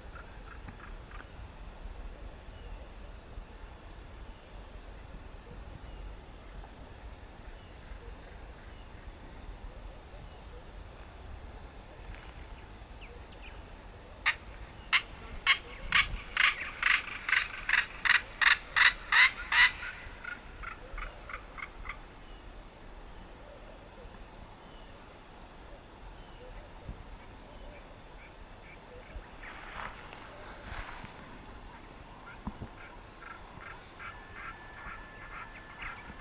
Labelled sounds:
Northern Black Korhaan (Afrotis afraoides)
- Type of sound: call